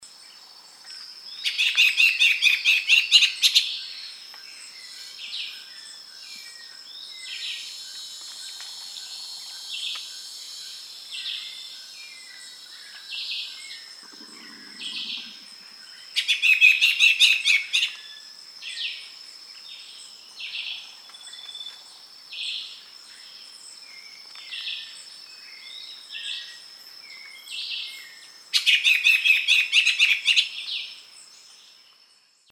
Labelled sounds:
Red-crowned Ant Tanager (Habia rubica)
- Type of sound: call
- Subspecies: rubica
- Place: Ubatuba, SP. Folha Seca, Brazil
- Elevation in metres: 30
- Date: 1999-12-29 07:42
- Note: Humid forest on the foothills of the coastal escarpment. Male